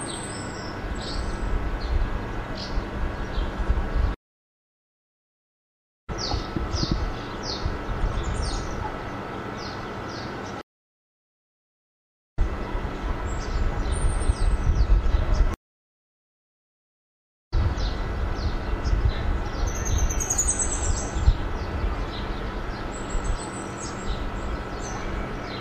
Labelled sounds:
Little Swift (Apus affinis)
- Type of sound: flight call